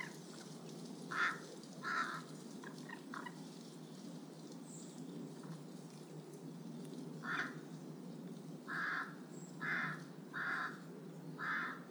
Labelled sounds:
Rook (Corvus frugilegus)